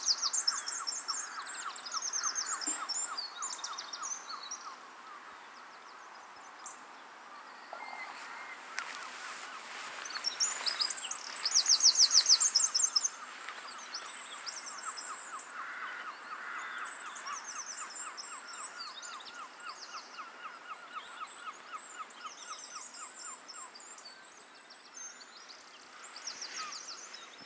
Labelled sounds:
Eurasian Wren (Troglodytes troglodytes)
- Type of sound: song